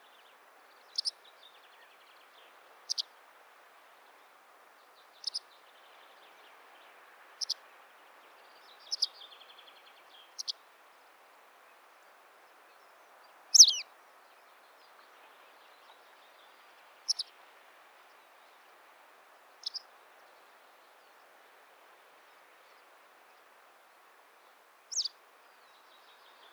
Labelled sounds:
White Wagtail (Motacilla alba)